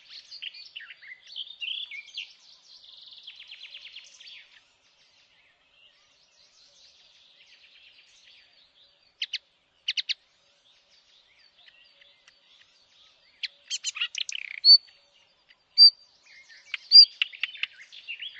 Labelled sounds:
Marsh Warbler (Acrocephalus palustris)
- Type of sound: song